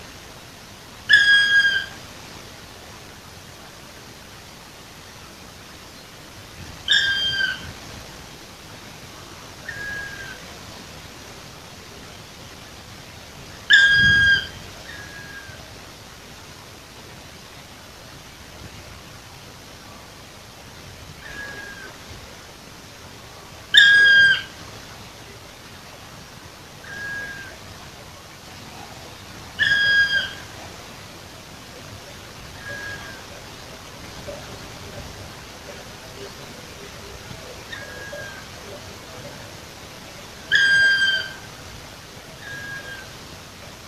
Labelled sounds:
Black Woodpecker (Dryocopus martius)
- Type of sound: call